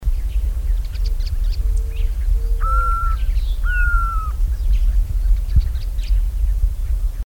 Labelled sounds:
Collared Antshrike (Thamnophilus bernardi)
- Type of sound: call
- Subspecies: bernardi
- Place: Guayas: 3 km E Pacoa Beach, Ecuador
- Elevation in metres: 10
- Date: 2003-12-01 07:30